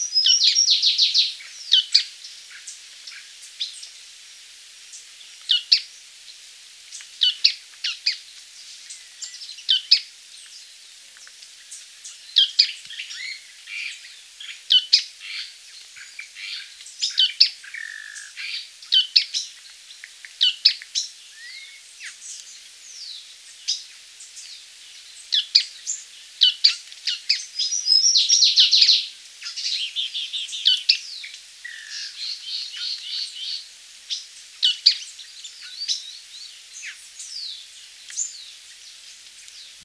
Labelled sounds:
Hoary-throated Spinetail (Synallaxis kollari)
- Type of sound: song